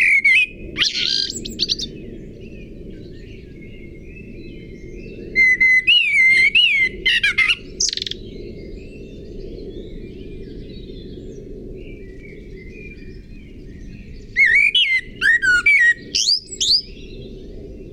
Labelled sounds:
Common Blackbird (Turdus merula)
- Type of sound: song